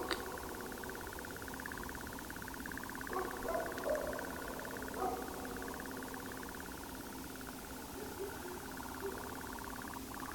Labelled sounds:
European Nightjar (Caprimulgus europaeus)